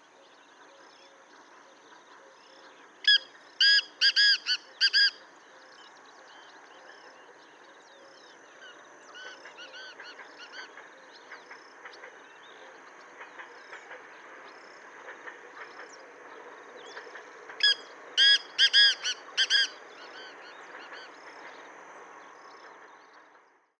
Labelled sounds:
Black Francolin (Francolinus francolinus)
- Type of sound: song